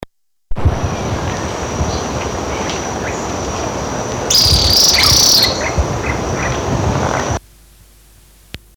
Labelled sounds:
Ecuadorian Tyrannulet (Phylloscartes gualaquizae)
- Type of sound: Song
- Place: Affluente, Amazonas, Peru
- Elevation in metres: 1380
- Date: 2007-10-06 12:40